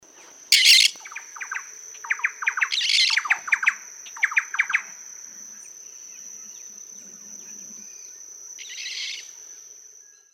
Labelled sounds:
Blaze-winged Parakeet (Pyrrhura devillei)
- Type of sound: flight call
- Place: Aquidauana, MS. Fazenda Aguapé, Brazil
- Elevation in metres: 128
- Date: 2004-07-16 08:03
- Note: Same birds, flying off